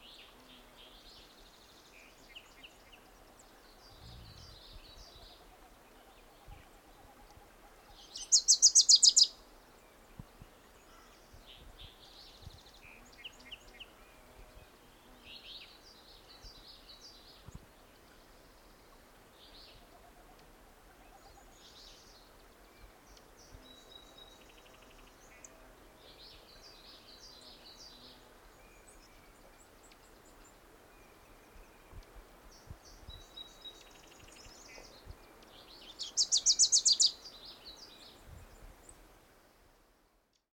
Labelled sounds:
Wilson's Warbler (Cardellina pusilla)
- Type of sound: song